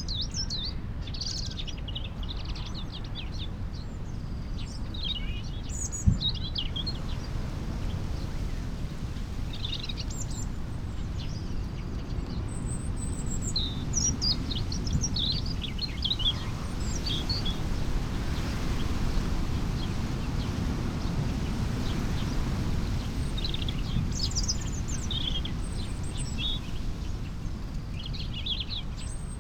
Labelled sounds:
European Robin (Erithacus rubecula)
- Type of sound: song